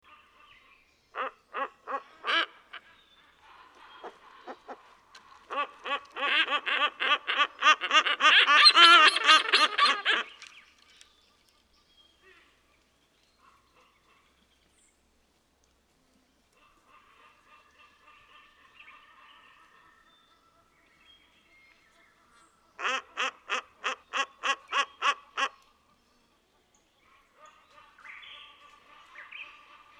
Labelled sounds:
Silvery-cheeked Hornbill (Bycanistes brevis)
- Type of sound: song
- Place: Wondo Genet, Ethiopia
- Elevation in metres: 1900
- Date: 2014-12-30 09:00
- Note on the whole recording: natural vocalization; song from a pair of birds perched near the top of a tall dead tree at the edge of primary forest